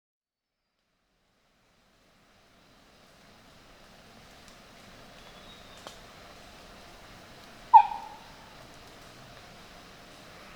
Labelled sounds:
Metaphrynella pollicaris
- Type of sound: advertisement call
- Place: Peninsular Malaysia (near Fraser's Hill), Pahang, Malaysia
- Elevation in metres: 1300
- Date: 2012-10-11 11:30